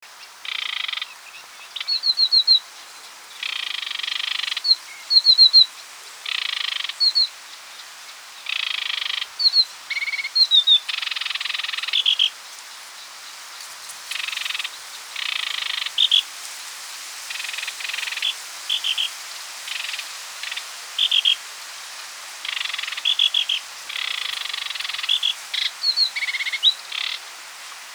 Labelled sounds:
Sedge Warbler (Acrocephalus schoenobaenus)
- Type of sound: alarm call
- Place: Karsiborska Kępa, Województwo zachodniopomorskie, Poland
- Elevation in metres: 0
- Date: 2018-06-13 11:30